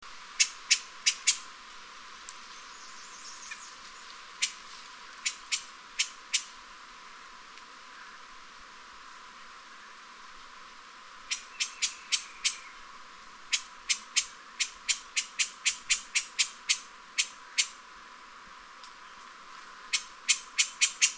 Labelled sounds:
Red-crowned Ant Tanager (Habia rubica)
- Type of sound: call
- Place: Anhembi, São Paulo, Brazil
- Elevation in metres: 460
- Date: 2016-12-16 06:00